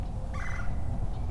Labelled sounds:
Red-bellied Woodpecker (Melanerpes carolinus)
- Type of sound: call
- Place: Bush Lake Beach, Bloomington, MN, United States
- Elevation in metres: 260
- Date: 2020-06-13 07:00